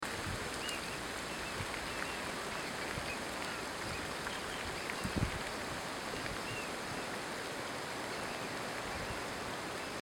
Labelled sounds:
Long-tailed Finch (Poephila acuticauda)
- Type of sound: call
- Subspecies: hecki
- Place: Jabiru, West Arnhem Shire, Northern Territory, Australia
- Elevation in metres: 20
- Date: 2017-04-13 07:30